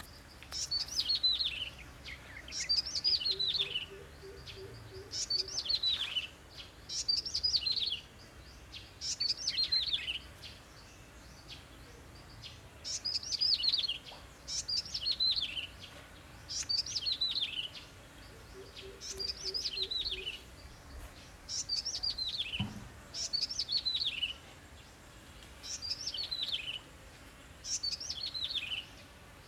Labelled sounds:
Yellow-bellied Prinia (Prinia flaviventris)
- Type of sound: song
- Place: Fengshou road, Dongfang, Hainan, China
- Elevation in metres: 10
- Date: 2023-03-12 14:00